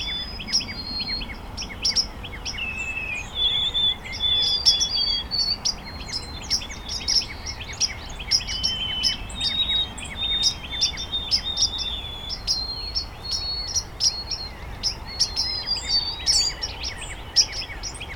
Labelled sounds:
White-throated Sparrow (Zonotrichia albicollis)